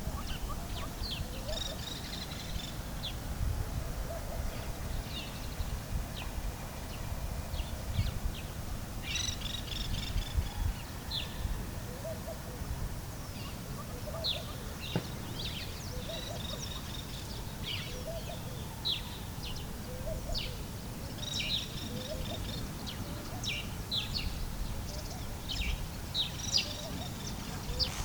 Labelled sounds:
African Grey Woodpecker (Dendropicos goertae)